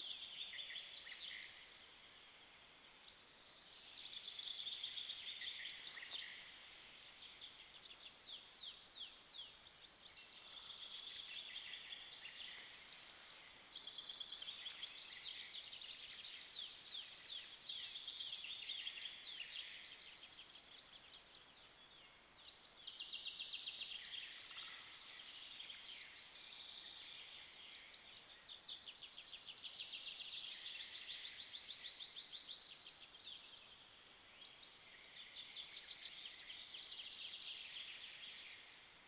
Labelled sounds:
Tree Pipit (Anthus trivialis)
- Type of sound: song